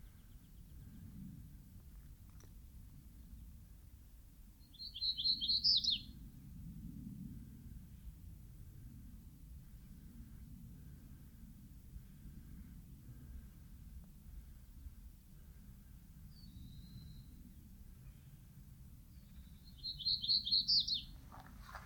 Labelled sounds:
Hermit Warbler (Setophaga occidentalis)
- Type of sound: song
- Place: Arizona (near Willcox), Cochise County, Arizona, United States
- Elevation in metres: 1700
- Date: 2017-05-11 06:30
- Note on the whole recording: Arid environment at about 6000 ft (1834 m) dominated by juniper and oaks. The bird was singing from the top of a small tree.Very few other birds were in evidence